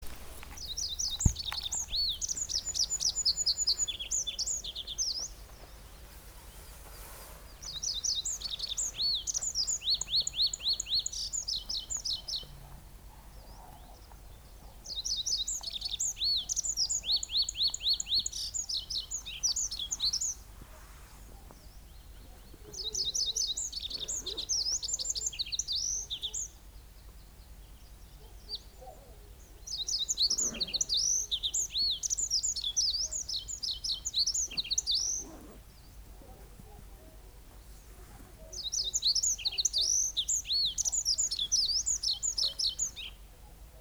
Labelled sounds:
Olive-backed Pipit (Anthus hodgsoni)
- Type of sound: song
- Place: Khonuu, Momskiy Natsional'nyy Ulus, Respublika Sakha (Yakutiya), Russian Federation
- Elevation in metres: 200
- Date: 2021-06-04 23:00